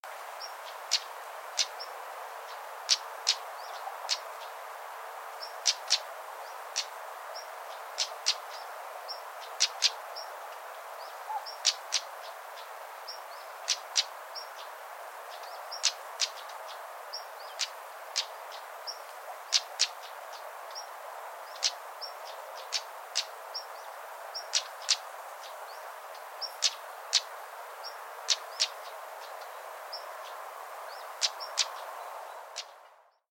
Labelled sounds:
European Stonechat (Saxicola rubicola)
- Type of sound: call
- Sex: female
- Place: Chablais de Cudrefin, VD, Switzerland
- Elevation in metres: 420
- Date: 2017-08-06 19:00
- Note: male calling in the backgroud